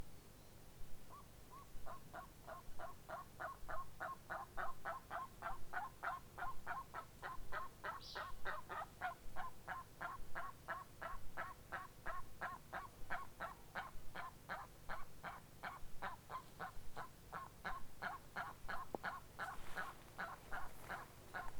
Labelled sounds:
Andean Guan (Penelope montagnii)
- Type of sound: call, song
- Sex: male
- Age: adult
- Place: Reserva Guaquira, Vereda Pueblo Nuevo, Ubaque, Cundinamarca, Colombia
- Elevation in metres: 2800
- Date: 2020-01-06 07:30
- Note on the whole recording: Second cut of the male as XC558149